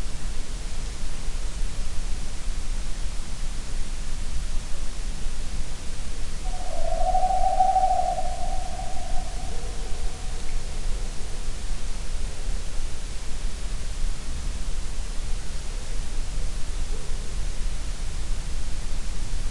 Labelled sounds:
Tawny Owl (Strix aluco)